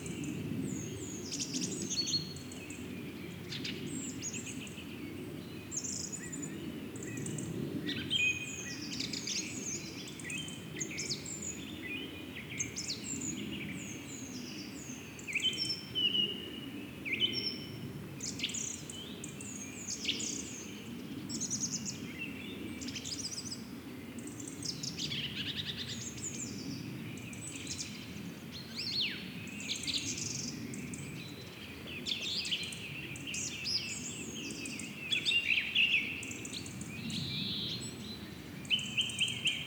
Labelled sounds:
Song Thrush (Turdus philomelos)
- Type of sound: song